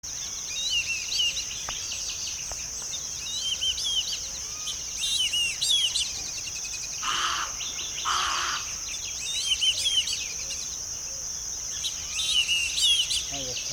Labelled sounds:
Black-bellied Whistling Duck (Dendrocygna autumnalis)
- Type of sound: call
- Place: Granja Montelindo (Palestina, Caldas), Colombia
- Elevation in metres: 1050
- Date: 2013-01-19 07:42
- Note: a group of 15 individuals in an almost dry pound